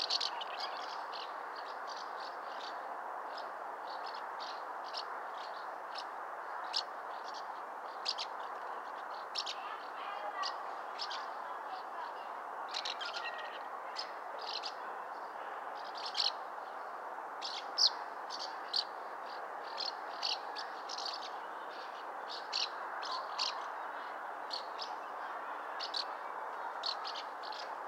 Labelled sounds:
Common House Martin (Delichon urbicum)
- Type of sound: flight call